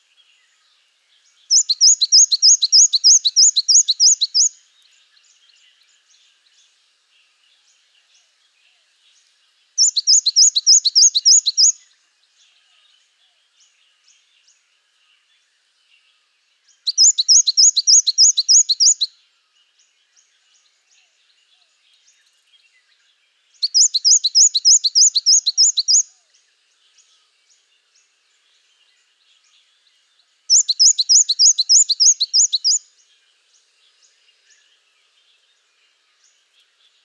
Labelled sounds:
Japanese Tit (Parus minor)
- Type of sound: call, song
- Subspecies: commixtus
- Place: Pak Sha O, Sai Kung District, New Territories, Hong Kong, China
- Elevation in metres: 70
- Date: 2020-03-15 08:30
- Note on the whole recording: Two birds present. Perched in roadside trees in area of secondary woodland. Normalised, 12dB HP filter at 1.5kHz